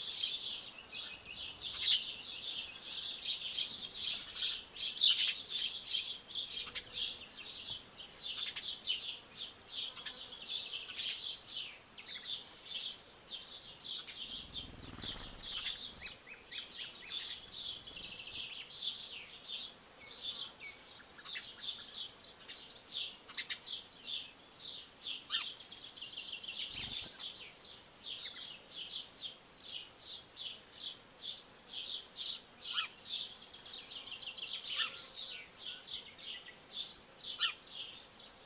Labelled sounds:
House Sparrow (Passer domesticus)